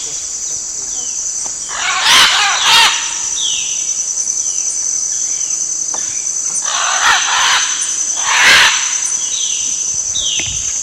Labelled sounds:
Scarlet Macaw (Ara macao)
- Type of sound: call
- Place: La Selva lodge, Napo, Ecuador
- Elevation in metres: 200
- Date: 1992-12-23 10:00
- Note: ID certainty 100%. (Archiv. tape 22 side B track 20 seq. A)